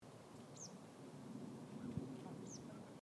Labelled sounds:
Eastern Yellow Wagtail (Motacilla tschutschensis)
- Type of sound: flight call
- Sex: male
- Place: Great Britain (near Sedgeford), Norfolk, England, United Kingdom
- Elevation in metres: 30
- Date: 2020-01-18 09:00
- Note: Flight calls from bird flying towards dung heap